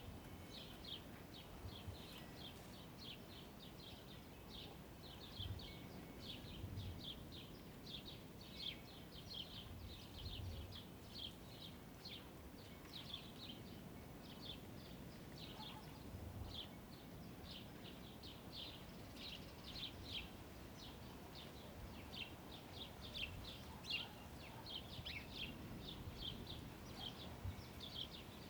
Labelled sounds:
House Sparrow (Passer domesticus)
- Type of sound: call